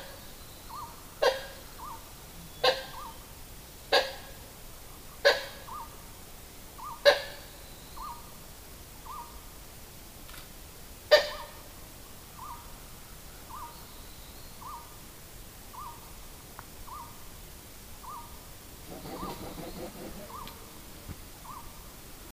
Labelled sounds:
Rufous-necked Hornbill (Aceros nipalensis)
- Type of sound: call